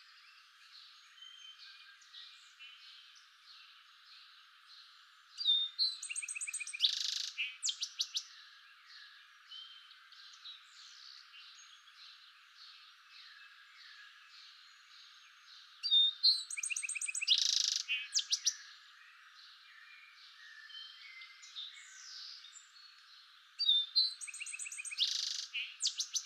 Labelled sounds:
Song Sparrow (Melospiza melodia)
- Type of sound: song